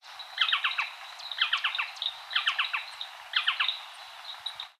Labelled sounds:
Rufous-vented Tapaculo (Scytalopus femoralis)
- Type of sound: call
- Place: Abra Patricia road, San Martín, Peru
- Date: 2007-12-29 06:45
- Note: ID certainty 100%. (Archiv. tape 523 side A track 71 seq. A)